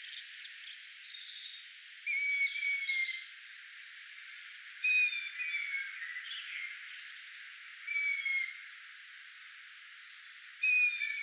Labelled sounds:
Long-eared Owl (Asio otus)
- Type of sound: begging call